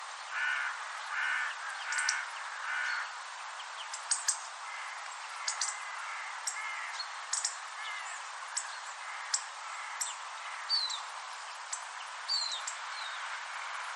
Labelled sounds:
Hawfinch (Coccothraustes coccothraustes)
- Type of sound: call
- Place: Gemeinde Schlins (near Schlins), Feldkirch, Vorarlberg, Austria
- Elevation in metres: 500
- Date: 2021-01-24 09:00
- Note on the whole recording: [Test recording in mp3 (not wav as usual) simply with ZOOM H2: higher frequencies cut off?] Highpass Filter 1000Hz